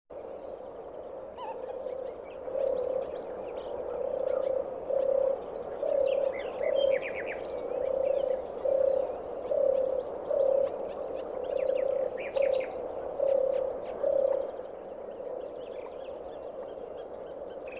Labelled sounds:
European Turtle Dove (Streptopelia turtur)
- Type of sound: song
- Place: charca de diego puertas, los palacios, sevilla, andalucía, Spain
- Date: 2015-05-20